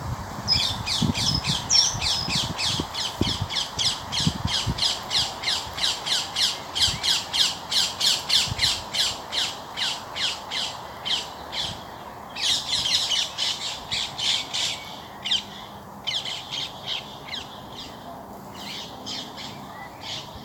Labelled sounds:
Rose-ringed Parakeet (Psittacula krameri)
- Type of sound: call
- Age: adult
- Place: Vordenstein (near Schoten), Antwerpen, Vlaams Gewest, Belgium
- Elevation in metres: 10
- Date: 2019-05-12